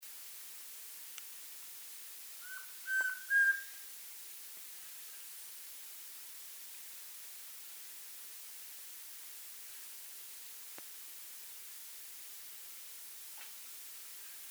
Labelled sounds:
Rusty-tinged Antpitta (Grallaria przewalskii)
- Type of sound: song
- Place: Camp Runamok, Bosque de Proteccion Alto Mayo, San Martin, Peru
- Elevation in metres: 2100
- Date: 2002-07-03 12:30
- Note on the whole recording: Response to playback and whistled imitation from the same individual as in XC132269; on the ground, hopping up a shallow slope in dense tangled undergrowth. Possibly one of the birds recorded in XC132135. Bird was collected (LSUMZ)